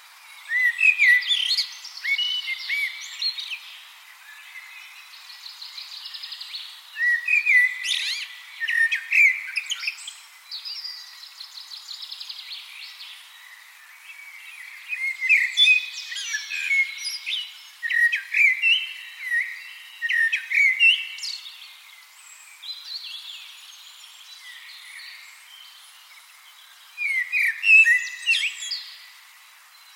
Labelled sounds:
Common Blackbird (Turdus merula)
- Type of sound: song